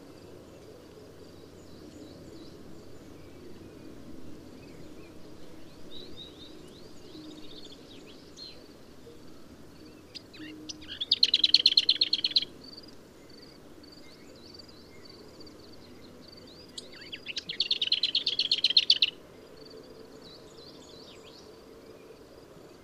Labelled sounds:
Lesser Whitethroat (Sylvia curruca)